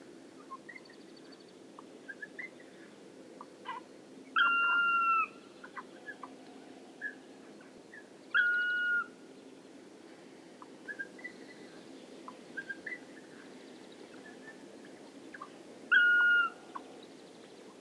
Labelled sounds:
Black Woodpecker (Dryocopus martius)
- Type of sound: song